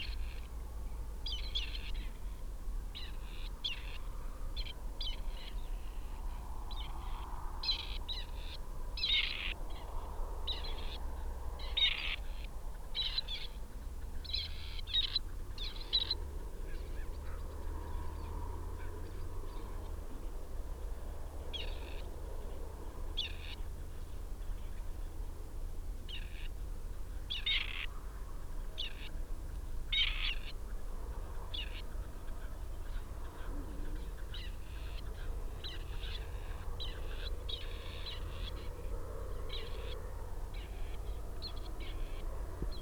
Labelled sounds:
Grey Partridge (Perdix perdix)